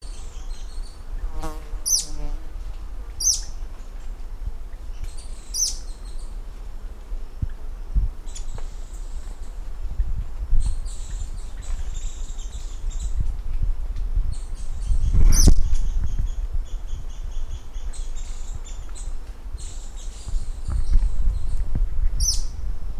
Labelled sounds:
Inca Flycatcher (Leptopogon taczanowskii)
- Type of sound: call
- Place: Peroles, La Esperanza, Yambrasbamba district, Amazonas, Peru
- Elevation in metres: 1900
- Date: 2008-08-18